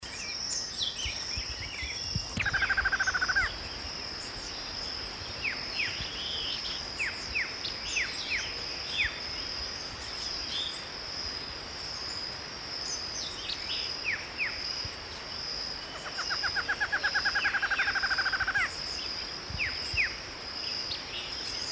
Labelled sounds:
Barred Antshrike (Thamnophilus doliatus)
- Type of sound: song
- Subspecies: albicans
- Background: Elaenia flavogaster (call), Cyanocorax affinis (call), Saltator maximus (song), Troglodytes aedon (song)
- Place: Magdalena: San Lorenzo ridge, Sierra Nevada de Santa Marta, Colombia
- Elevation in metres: 1200
- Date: 2007-02-25 06:42
- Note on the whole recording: Edge of semi-humid forest. Krabbe (2008) cut 1. Tape reference: A 11-26